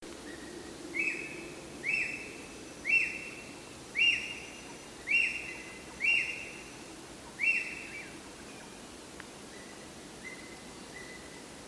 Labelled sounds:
Ornate Hawk-Eagle (Spizaetus ornatus)
- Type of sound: call
- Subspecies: ornatus
- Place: Reserva Biológica de Sooretama, ES, Brazil
- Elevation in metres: 60
- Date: 2015-12-11 05:59